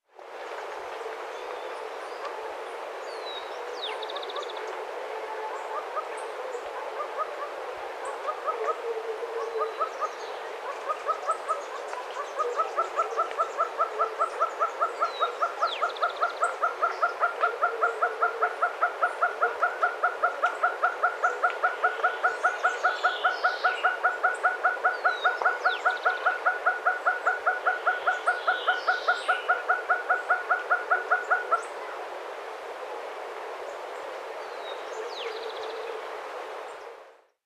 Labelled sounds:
Utcubamba Tapaculo (Scytalopus intermedius)
- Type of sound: song
- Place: Abra Barra Negro, Amazonas, Peru
- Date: 2008-01-07 11:45
- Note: ID certainty 100%. (Archiv. tape 527 side A track 78 seq. A)